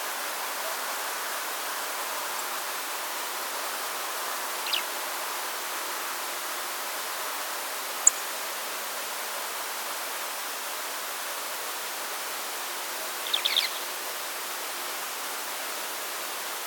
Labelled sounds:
Eurasian Skylark (Alauda arvensis)
- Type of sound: nocturnal flight call